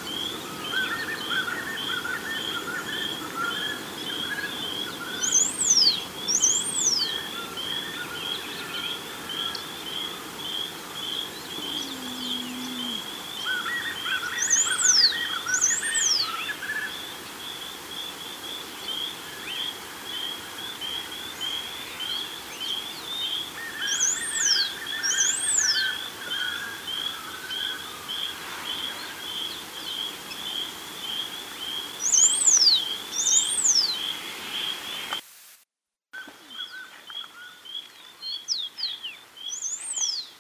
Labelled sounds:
Blue Finch (Porphyrospiza caerulescens)
- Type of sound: song